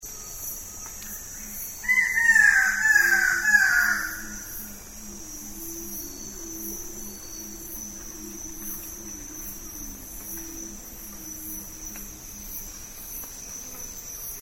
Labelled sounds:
Goliath Coucal (Centropus goliath)
- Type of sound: song
- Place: Foli, Halmahera, Indonesia
- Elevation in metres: 150
- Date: 2011-08-21 06:45
- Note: [this is the same as within recording XC89402]